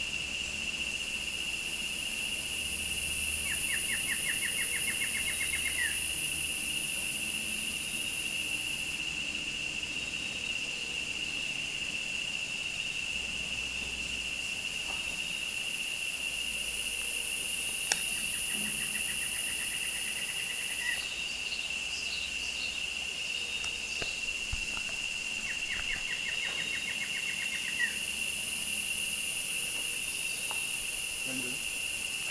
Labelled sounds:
Black-hooded Antshrike (Thamnophilus bridgesi)
- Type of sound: song
- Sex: male
- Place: Carara National Park, Puntarenas Province, Costa Rica
- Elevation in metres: 20
- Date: 2020-03-02 11:30